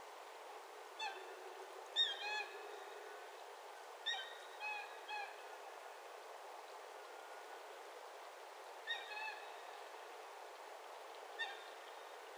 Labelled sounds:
Eurasian Coot (Fulica atra)